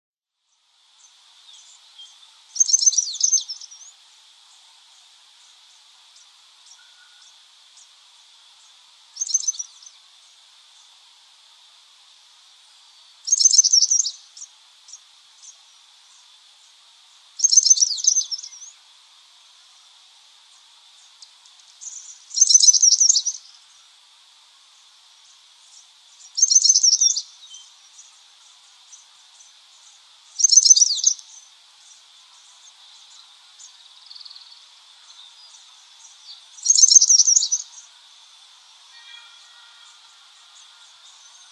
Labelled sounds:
Merida Flowerpiercer (Diglossa gloriosa)
- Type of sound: song
- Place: Los Frailes area, Merida, Venezuela
- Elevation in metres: 3000
- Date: 2007-08-10 08:00
- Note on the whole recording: ID certainty 100%. (Archiv. tape 511 side A track 67 seq. A)